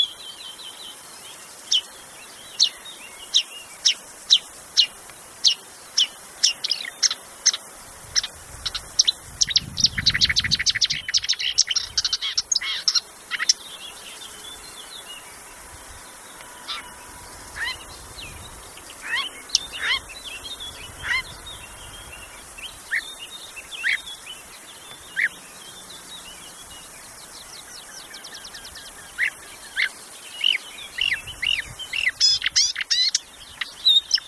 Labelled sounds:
Marsh Warbler (Acrocephalus palustris)
- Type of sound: song